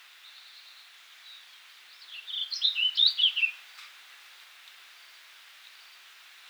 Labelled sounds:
Warbling Vireo (Vireo gilvus)
- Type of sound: song
- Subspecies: swainsoni
- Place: Gregory Canyon, Boulder Co., Colorado, United States
- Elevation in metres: 1700
- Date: 2016-06-26 06:43
- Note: "Western" Warbling Vireo singing the song typical of that taxon: short, burry, and lazy with relatively high-pitched baseline phrases and "wimpy," relatively low-pitched terminal note